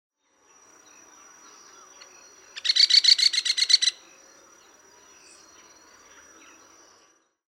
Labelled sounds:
Eastern Grey Woodpecker (Dendropicos spodocephalus)
- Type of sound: call
- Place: Negash lodge, Ethiopia
- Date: 2015-12-20 17:00